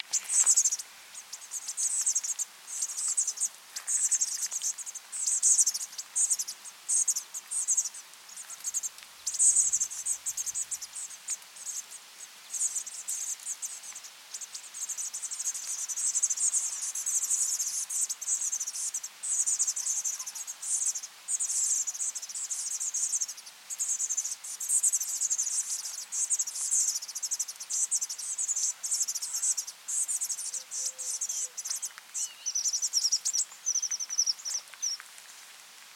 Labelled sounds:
American Bushtit (Psaltriparus minimus)
- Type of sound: alarm call, begging call, call
- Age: juvenile
- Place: Lafayette, Boulder County, Colorado, United States
- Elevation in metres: 1600
- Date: 2018-06-24 17:49
- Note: At the end of this cut, a troupe of Blue Jays enters the grove where the Bushtits were feeding. You can hear one of the alarm calls of the adult Bushtit, and then silence